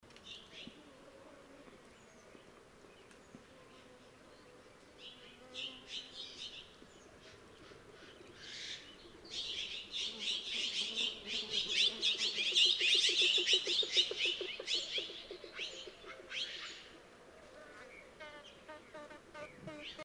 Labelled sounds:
Mexican Jay (Aphelocoma wollweberi)
- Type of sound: call
- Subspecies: arizonae
- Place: Portal, Arizona, United States
- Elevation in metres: 1400
- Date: 2015-06-01 07:50
- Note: flock of Mexican Jays chasing a Cooper's Hawk